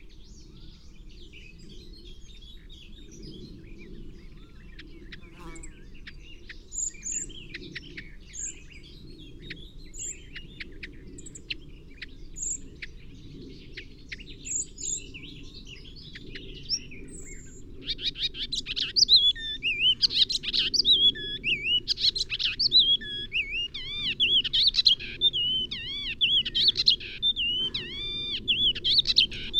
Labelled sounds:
Icterine Warbler (Hippolais icterina)
- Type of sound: song